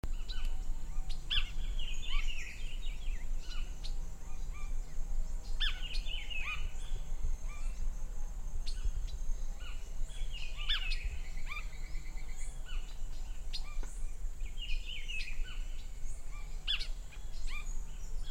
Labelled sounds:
Plain-crowned Spinetail (Synallaxis gujanensis)
- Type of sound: song
- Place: Itaituba, Para, Brazil
- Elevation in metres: 180
- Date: 2011-12-03 11:00